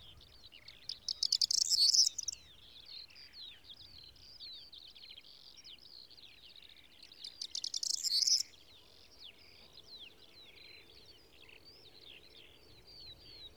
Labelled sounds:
Corn Bunting (Emberiza calandra)
- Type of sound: song